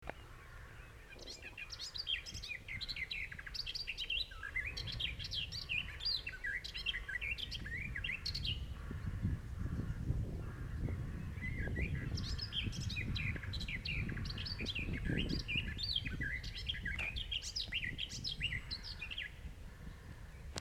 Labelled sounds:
Garden Warbler (Sylvia borin)
- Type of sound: song
- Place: Marthalen, Andelfingen, Zürich, Switzerland
- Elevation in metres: 340
- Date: 2021-05-01 08:30